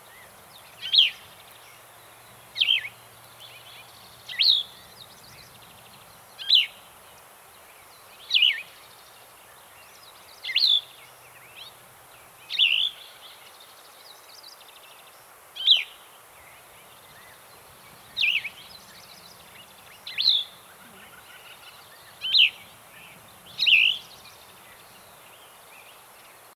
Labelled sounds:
Plumbeous Vireo (Vireo plumbeus)
- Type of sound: song